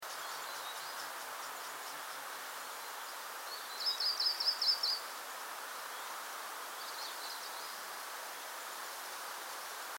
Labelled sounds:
Buff-throated Warbler (Phylloscopus subaffinis)
- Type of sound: song
- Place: hills above S303 road south of Wolong, Sichuan, China
- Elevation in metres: 2100
- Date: 2014-07-13 17:50